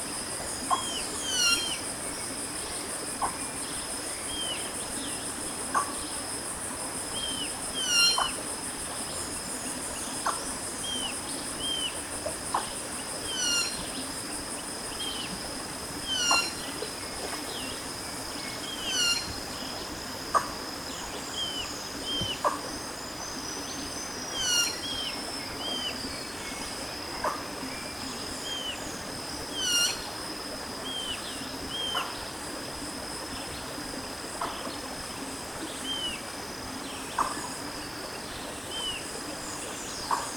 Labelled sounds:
Plush-crested Jay (Cyanocorax chrysops)
- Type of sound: alarm call, call
- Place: PP Urugua-i, Misiones, Argentina
- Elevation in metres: 320
- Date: 2018-11-30 09:00
- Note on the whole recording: Me parece que hay llamados de Lobito de rio (Lontra longicaudis)